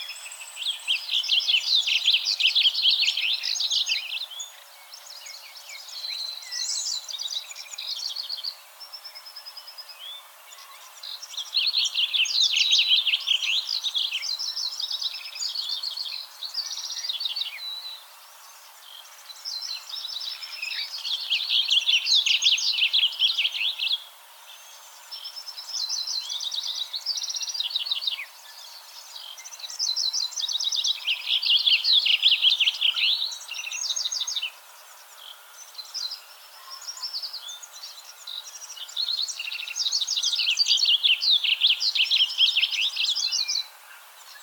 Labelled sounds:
Blue Grosbeak (Passerina caerulea)
- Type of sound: song
- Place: Yolo Bypass Wildlife Area, Yolo County, CA, United States
- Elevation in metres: 0
- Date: 2020-05-21 07:00